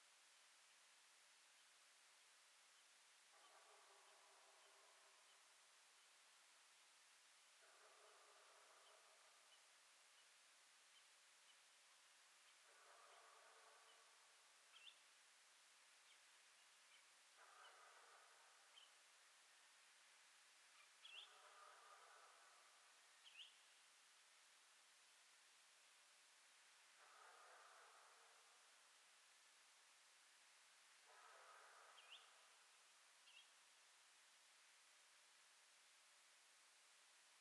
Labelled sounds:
Spotted Redshank (Tringa erythropus)
- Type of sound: nocturnal flight call
- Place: Hel, Powiat pucki, Pomorskie, Poland
- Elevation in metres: 25
- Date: 2021-04-28 02:24